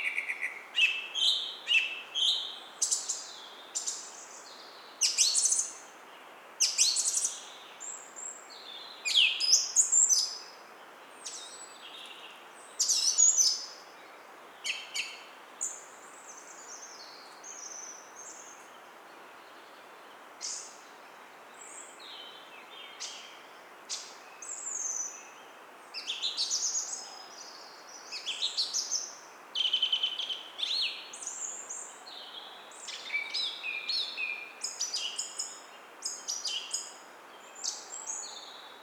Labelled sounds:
Song Thrush (Turdus philomelos)
- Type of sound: song